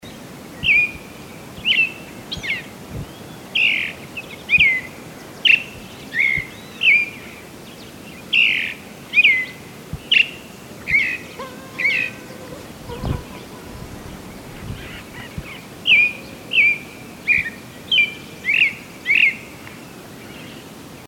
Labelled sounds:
Creamy-bellied Thrush (Turdus amaurochalinus)
- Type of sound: song
- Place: Santiago del Estero: Destacamento El Guayacán, PN Copo, Argentina
- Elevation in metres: 180
- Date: 2021-11-14 16:12